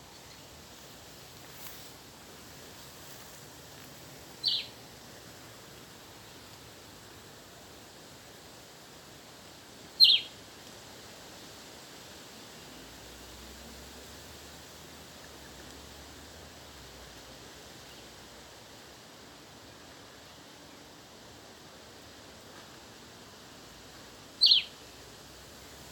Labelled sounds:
White-gaped Honeyeater (Stomiopera unicolor)
- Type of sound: call